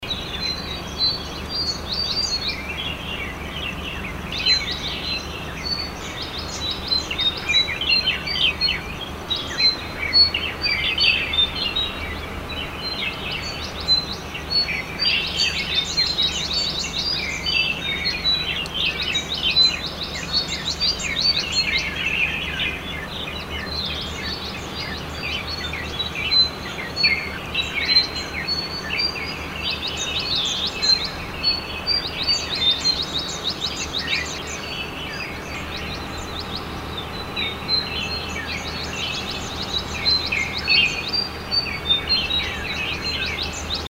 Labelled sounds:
White-throated Fantail (Rhipidura albicollis)
- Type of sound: song
- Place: Titop Island, Cat Hai District, Hai Phong, Vietnam
- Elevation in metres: 10
- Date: 2013-04-28 06:00